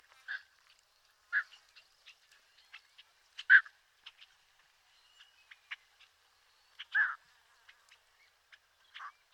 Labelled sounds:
Yellow-crowned Night Heron (Nyctanassa violacea)
- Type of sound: call
- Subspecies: bancrofti
- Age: adult
- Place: Paredones, Ahome, Sinaloa, Mexico
- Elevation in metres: 0
- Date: 2020-07-03 09:30